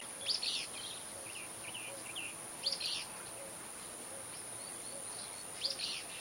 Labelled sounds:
Willow Flycatcher (Empidonax traillii)
- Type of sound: song
- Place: Puerto Morazán, Departamento de Chinandega, Nicaragua
- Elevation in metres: 0
- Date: 2017-09-12 08:30